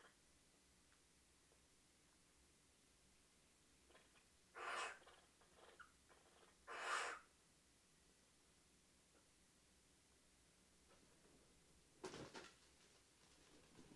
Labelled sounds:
Western Barn Owl (Tyto alba)